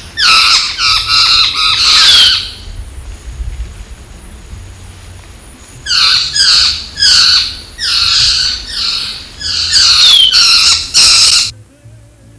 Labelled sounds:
Pohnpei Lorikeet (Trichoglossus rubiginosus)
- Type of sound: call?